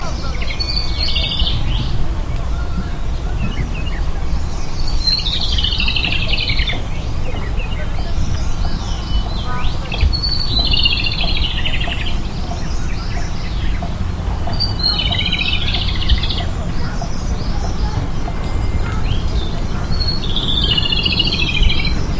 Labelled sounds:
Rufous-tailed Robin (Larvivora sibilans)
- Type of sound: song
- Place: Guangxi province, Yizhou, Beishanzhen, Shizi mountain, China
- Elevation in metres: 280
- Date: 2011-04-16